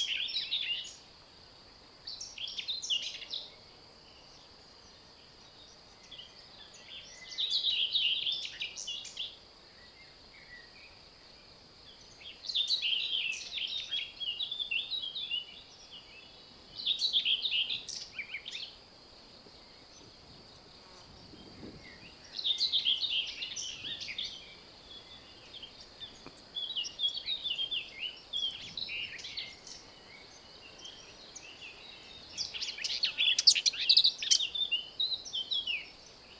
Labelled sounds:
Common Whitethroat (Curruca communis)